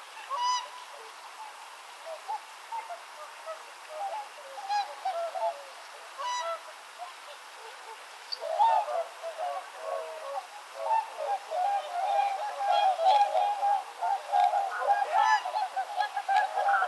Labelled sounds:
Whooper Swan (Cygnus cygnus)